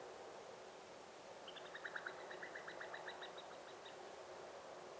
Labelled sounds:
Common Cuckoo (Cuculus canorus)
- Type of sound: nocturnal flight call
- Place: Panazol, Haute-Vienne, Nouvelle-Aquitaine, France
- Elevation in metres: 300
- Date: 2020-04-15 21:32